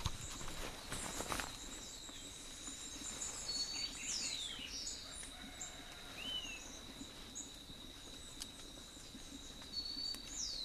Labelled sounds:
Rufous-collared Sparrow (Zonotrichia capensis)
- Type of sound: song